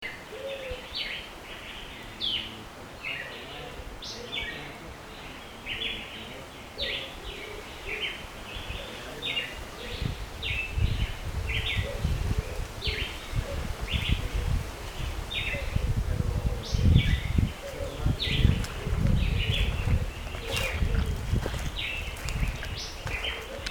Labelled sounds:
Yucatan Vireo (Vireo magister)
- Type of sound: song
- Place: Cayo Menor, Estación Científica, Cayos Cochinos, Honduras
- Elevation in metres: 20
- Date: 2016-07-16 10:00